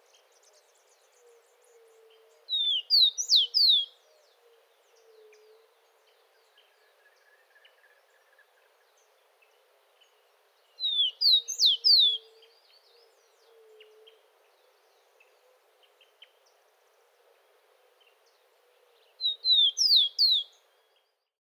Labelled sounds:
Rufous-collared Sparrow (Zonotrichia capensis)
- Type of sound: song